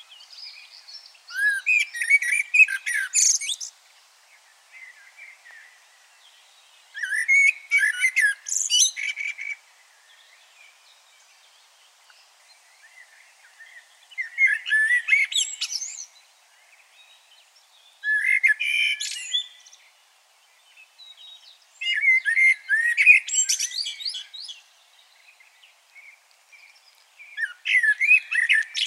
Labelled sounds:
Common Blackbird (Turdus merula)
- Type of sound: song